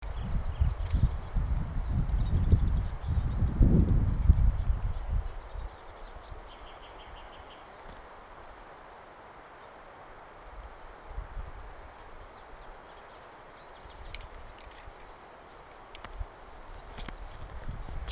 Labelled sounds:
Mangrove Vireo (Vireo pallens)
- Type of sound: song
- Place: Near Puerto Lempira, Gracias a Dios, Honduras
- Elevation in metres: 10
- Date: 2019-02-25 15:30